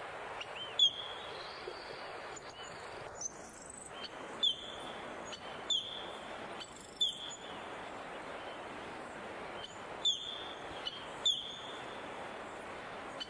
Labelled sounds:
Chilean Flicker (Colaptes pitius)
- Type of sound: call